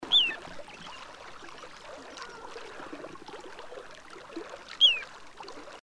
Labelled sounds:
Little Ringed Plover (Charadrius dubius)
- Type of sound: call
- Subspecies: curonicus
- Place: Bayankhongorijn Khukh Nuur, Mongolia
- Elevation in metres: 3100
- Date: 2013-06-01 07:50